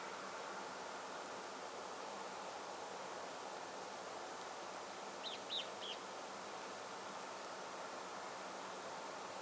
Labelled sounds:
Richard's Pipit (Anthus richardi)
- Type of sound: flight call, nocturnal flight call
- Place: Grevenbicht, Sittard-Geleen, Limburg, Netherlands
- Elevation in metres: 40
- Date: 2018-10-05 00:37
- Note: This could be the first recorded Nocturnal flight call for this species. I also considered House Sparrow but it proofed to be a proper Richard's also by several fellow recorders